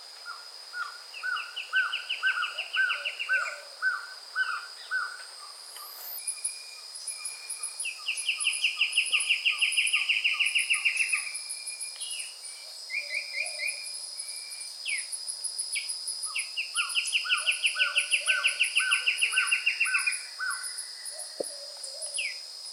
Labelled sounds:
Moustached Antwren (Myrmotherula ignota)
- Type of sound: song